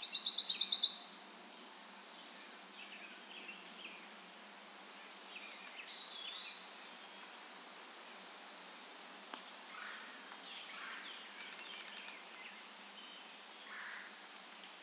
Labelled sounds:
Cerulean Warbler (Setophaga cerulea)